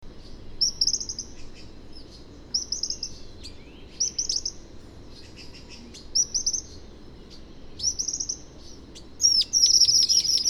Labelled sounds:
Social Flycatcher (Myiozetetes similis)
- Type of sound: call, song
- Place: Henri Pittier National Park, Ocumare de la Costa de Oro, Aragua, Venezuela
- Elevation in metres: 120
- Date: 2009-02-13 16:30